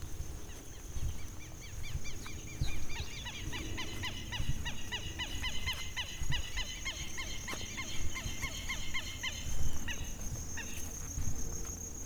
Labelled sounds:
Southern Lapwing (Vanellus chilensis)
- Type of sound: call
- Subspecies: lampronotus
- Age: adult
- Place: Rio João Mendes, Niterói, Rio de Janeiro, Brazil
- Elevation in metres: 0
- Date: 2020-02-28 08:45